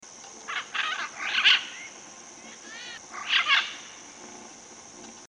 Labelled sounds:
Blue-and-yellow Macaw (Ara ararauna)
- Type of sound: flight call
- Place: Itiquira, Mato Grosso, Brazil
- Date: 2010-08-30 17:20